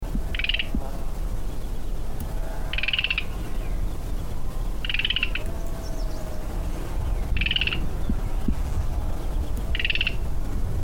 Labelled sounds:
Golden Bush Robin (Tarsiger chrysaeus)
- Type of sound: call
- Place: Munsyari, India
- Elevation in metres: 2900
- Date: 2018-04-06 11:00